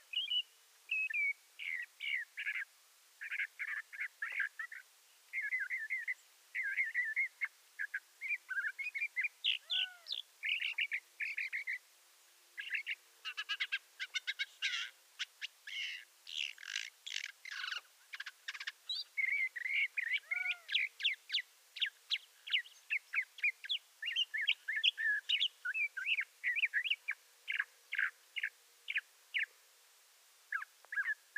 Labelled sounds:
Northern Mockingbird (Mimus polyglottos)
- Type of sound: song